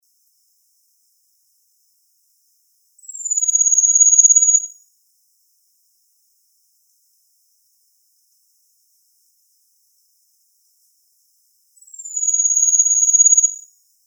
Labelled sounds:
Pale-legged Leaf Warbler (Phylloscopus tenellipes)
- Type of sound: song
- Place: Wuling Shan Nature Reserve, Hebei Province, China
- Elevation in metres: 1800
- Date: 2021-06-19 10:50